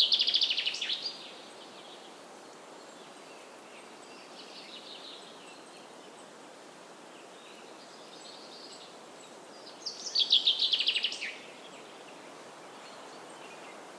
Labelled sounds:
Common Chaffinch (Fringilla coelebs)
- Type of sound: song